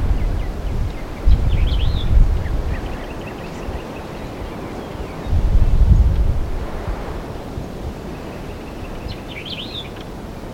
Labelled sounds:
White-eyed Vireo (Vireo griseus)
- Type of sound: song